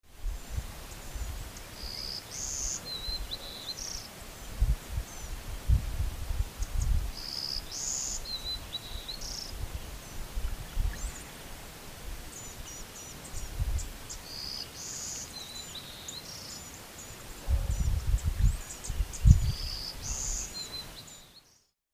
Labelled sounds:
Golden-cheeked Warbler (Setophaga chrysoparia)
- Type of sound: call, song
- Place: Kerr WMA, Kerr Co, TX, United States